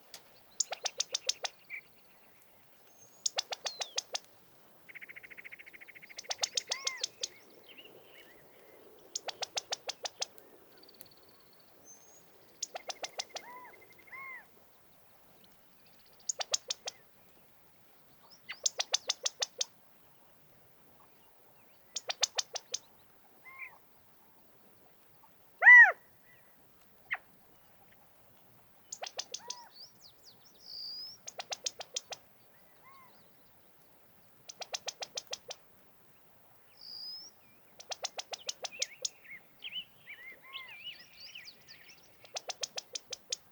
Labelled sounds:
California Quail (Callipepla californica)